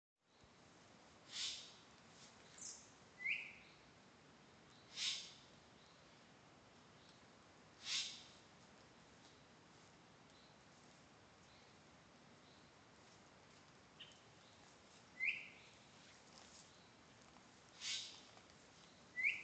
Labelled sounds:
Black-collared Jay (Cyanolyca armillata)
- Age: adult
- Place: La Sonadora, Calarcá, Quindío, Colombia
- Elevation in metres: 3000
- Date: 2022-03-08 06:30